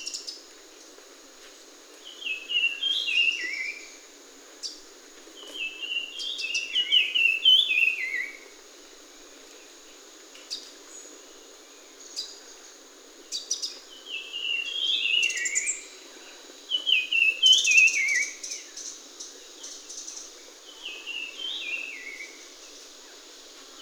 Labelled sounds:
Brown-cheeked Fulvetta (Alcippe poioicephala)
- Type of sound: call